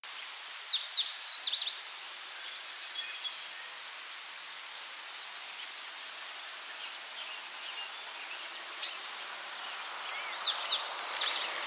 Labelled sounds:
Lazuli Bunting (Passerina amoena)
- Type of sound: song
- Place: Bruce Rd Overlook - Finley NWR, Corvallis, Benton County, Oregon, United States
- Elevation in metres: 80
- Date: 2018-05-14 10:18